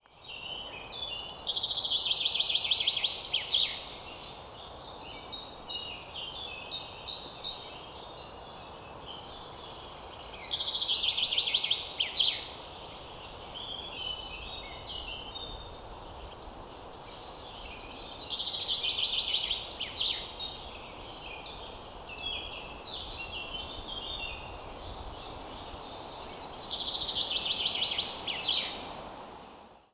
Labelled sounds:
Common Chaffinch (Fringilla coelebs)
- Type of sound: song
- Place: Gmina Gołdap, gołdapski, Warmińsko-Mazurskie, Poland
- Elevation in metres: 200
- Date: 2020-06-01 08:00